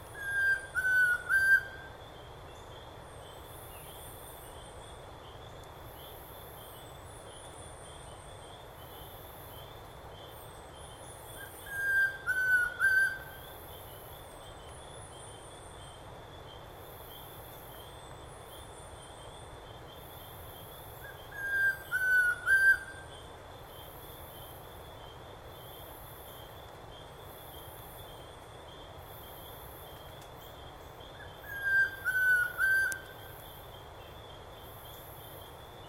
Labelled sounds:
Chestnut-crowned Antpitta (Grallaria ruficapilla)
- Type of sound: song